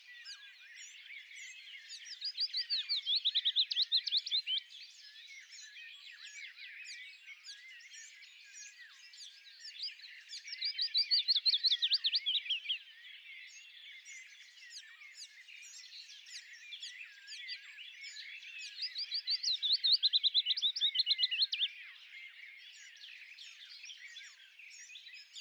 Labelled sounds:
Willow Warbler (Phylloscopus trochilus)
- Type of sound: song
- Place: Bernissart, Hainaut, Région wallonne, Belgium
- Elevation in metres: 20
- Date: 2015-05-15 06:00